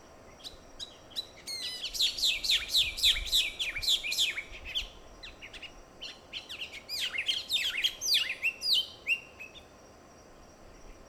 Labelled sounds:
Bronzed Drongo (Dicrurus aeneus)
- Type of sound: song